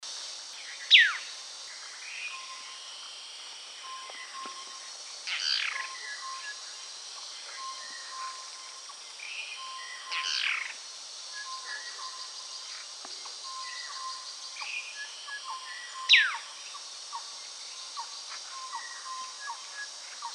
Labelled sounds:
Black-backed Puffback (Dryoscopus cubla)
- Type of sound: call, song
- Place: Arabuko-Sokoke Forest, Kenya
- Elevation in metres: 60
- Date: 2018-12-05 07:34